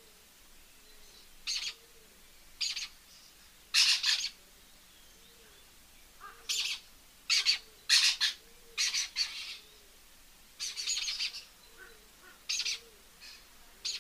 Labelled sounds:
Lesser Kestrel (Falco naumanni)